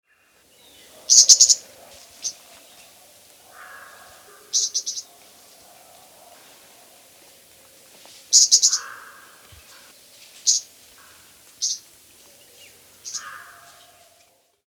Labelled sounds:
Black-and-orange Flycatcher (Ficedula nigrorufa)
- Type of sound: call
- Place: Ooty, India
- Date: 2002-11-25
- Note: call from female